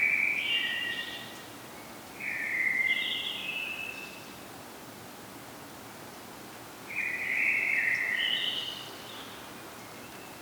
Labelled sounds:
Common Blackbird (Turdus merula)
- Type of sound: song